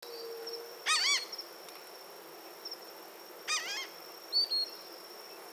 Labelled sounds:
Large-billed Tern (Phaetusa simplex)
- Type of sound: flight call
- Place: Iturama, Iturama, Minas Gerais, Brazil
- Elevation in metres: 480
- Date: 2021-03-18 07:00